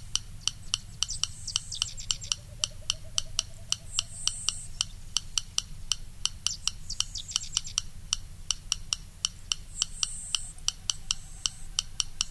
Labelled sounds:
Yellow Rail (Coturnicops noveboracensis)
- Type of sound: song